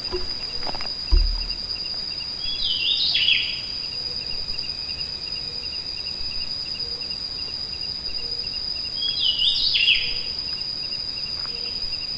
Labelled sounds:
Speckle-breasted Wren (Pheugopedius sclateri)
- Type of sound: song